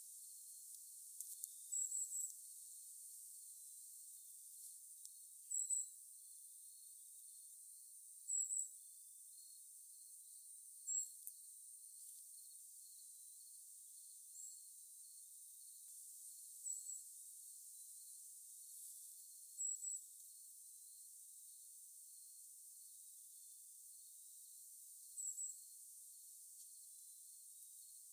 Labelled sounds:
Golden-crowned Kinglet (Regulus satrapa)
- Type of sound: call
- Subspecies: satrapa
- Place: Dover, Kent County, Delaware, United States
- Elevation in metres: 10
- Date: 2015-10-20 11:30
- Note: Filtered loud background noise, and shortened intervals between calls